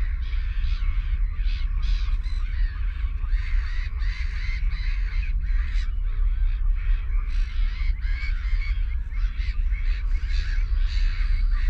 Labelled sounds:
Black-headed Gull (Chroicocephalus ridibundus)
- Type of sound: call